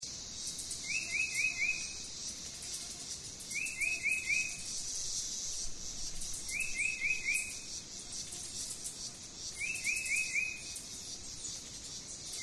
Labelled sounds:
Yellow-browed Shrike-Vireo (Vireolanius eximius)
- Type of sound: song
- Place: Porce, Antioquia, Colombia
- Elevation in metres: 700
- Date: 2012-08-03 13:00